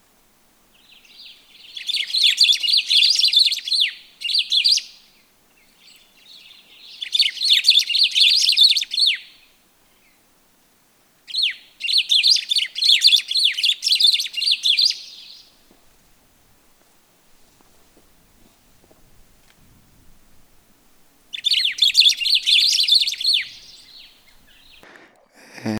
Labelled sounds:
Black-throated Saltator (Saltatricula atricollis)
- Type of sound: canto